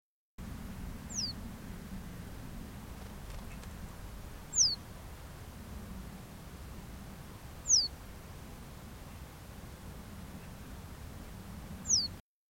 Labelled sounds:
Common Reed Bunting (Emberiza schoeniclus)
- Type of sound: call
- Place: Wendelsheim, Baden-Württemberg, Germany
- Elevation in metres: 400
- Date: 2011-02-25 11:00